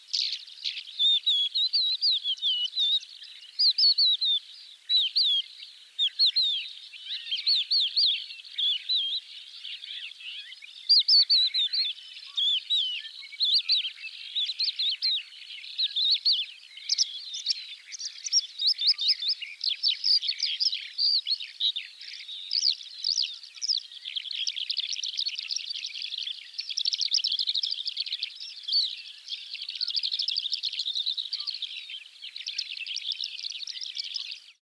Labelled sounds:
Mediterranean Short-toed Lark (Alaudala rufescens)
- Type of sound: song